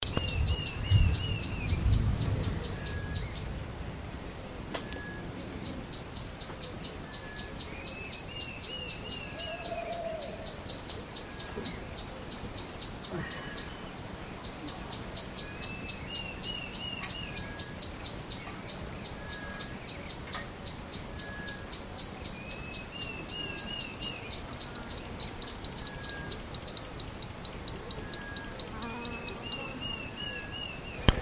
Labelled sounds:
Diederik Cuckoo (Chrysococcyx caprius)
- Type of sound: song
- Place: Brindavan River Camp, Zambezi River, Zambia
- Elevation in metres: 360
- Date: 2014-12-28 16:00